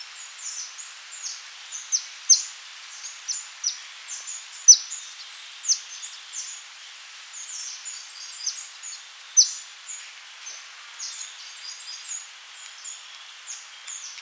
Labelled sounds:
Yellow-bellied Fantail (Chelidorhynx hypoxanthus)